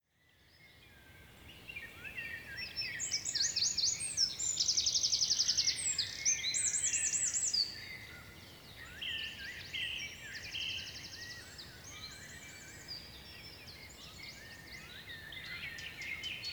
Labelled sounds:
Eurasian Wren (Troglodytes troglodytes)
- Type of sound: song
- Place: Naturpark Stromberg-Heuchelberg, Baden-Württemberg, Germany
- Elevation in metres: 300
- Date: 2021-05-09 20:55
- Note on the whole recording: Two singers. Clearing surrounded by mixed forest. Extract of XC660995. Equipment: Sony PCM-D100